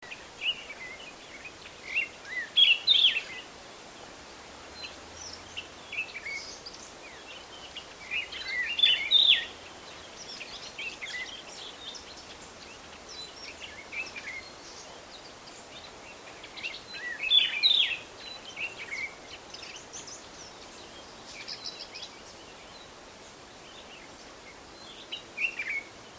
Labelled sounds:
Abyssinian Thrush (Turdus abyssinicus)
- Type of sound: song
- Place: Gigiri, Nairobi, Kenya
- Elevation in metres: 1666
- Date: 2012-01-17